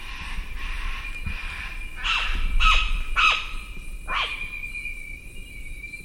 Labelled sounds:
Feline Owlet-nightjar (Aegotheles insignis)
- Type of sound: call
- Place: nr German Camp, Syoubri, Arfak Mountains, Indonesia
- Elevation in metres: 2200
- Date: 2017-09-14 03:00